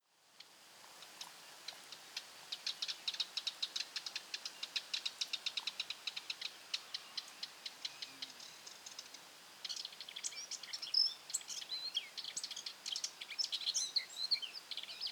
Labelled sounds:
Eastern Subalpine Warbler (Curruca cantillans)
- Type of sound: call, song
- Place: Varen, Tarn-et-Garonne, Occitanie, France
- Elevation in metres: 260
- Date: 2020-04-25 12:30
- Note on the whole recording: Same bird as XC550517. High-pass filtered (1000Hz, 6dB)